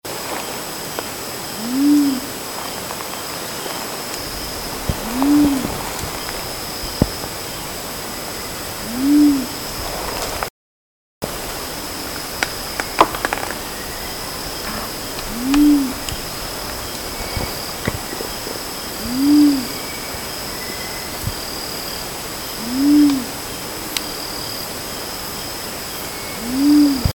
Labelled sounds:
Flame-breasted Fruit Dove (Ptilinopus marchei)
- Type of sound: call
- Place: Balbalasang, Balbalan, Kalinga Province, Luzon, Philippines
- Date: 2009-01-04
- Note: Bird calling from tree top